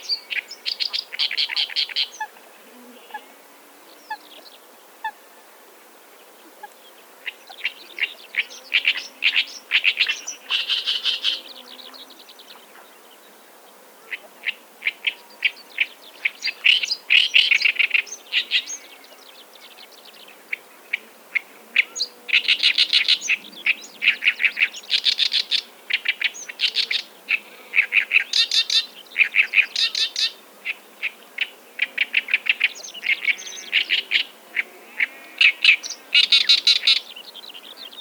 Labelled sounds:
Oriental Reed Warbler (Acrocephalus orientalis)
- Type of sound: song